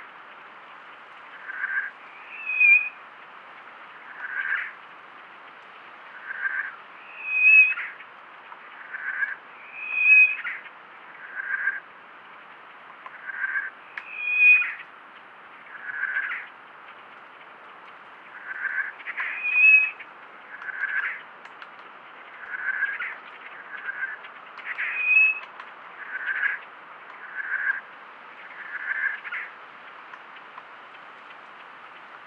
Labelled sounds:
Woodward's Batis (Batis fratrum)
- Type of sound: song